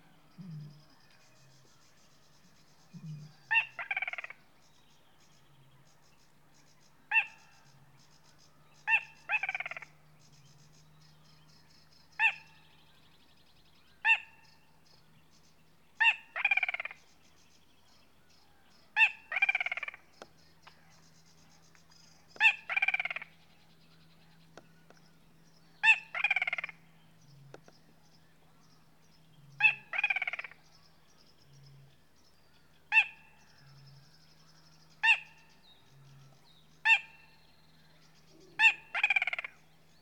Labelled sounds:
Little Crake (Zapornia parva)
- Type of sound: call